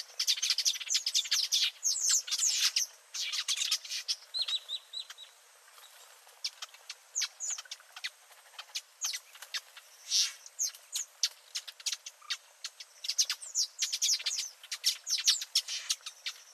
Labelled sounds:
Black-headed Weaver (Ploceus melanocephalus)